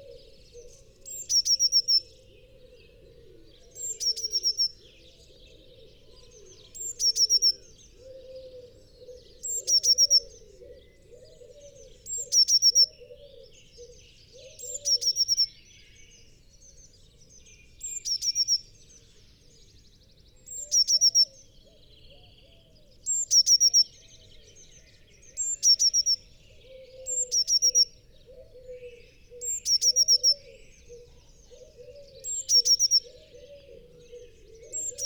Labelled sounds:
Eurasian Blue Tit (Cyanistes caeruleus)
- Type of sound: song